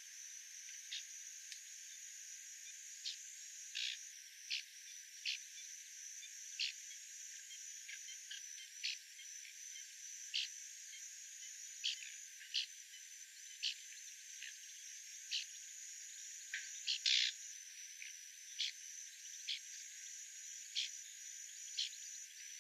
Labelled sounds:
African Reed Warbler (Acrocephalus baeticatus)
- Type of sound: call